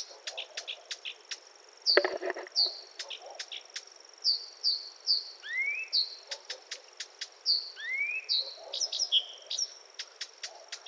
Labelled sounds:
Blyth's Reed Warbler (Acrocephalus dumetorum)
- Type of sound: song